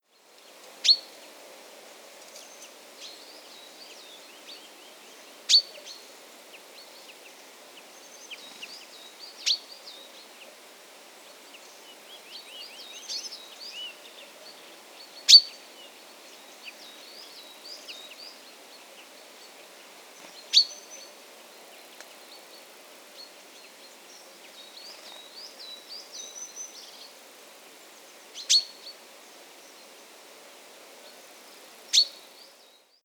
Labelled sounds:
Common Chaffinch (Fringilla coelebs)
- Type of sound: call
- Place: Saint-Louis-et-Parahou, Aude, Occitanie, France
- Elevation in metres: 900
- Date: 2020-11-01 08:40